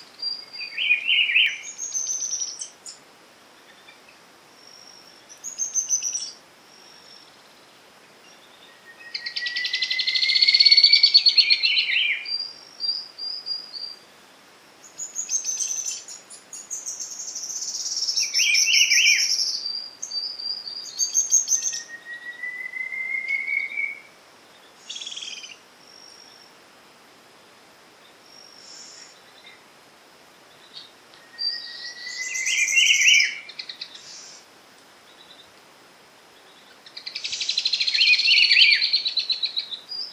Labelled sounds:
Pallid Spinetail (Cranioleuca pallida)
- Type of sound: song